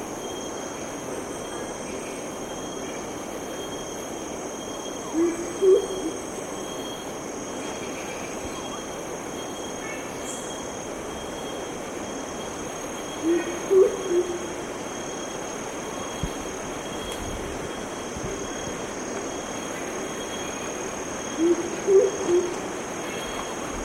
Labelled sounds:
Ivory-billed Coucal (Centropus menbeki)
- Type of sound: song